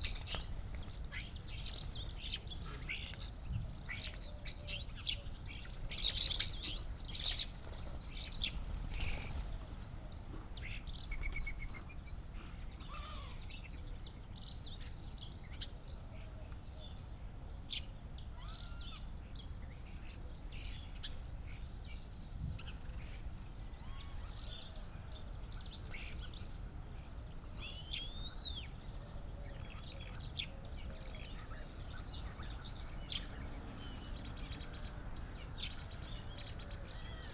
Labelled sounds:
Common Starling (Sturnus vulgaris)
- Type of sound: call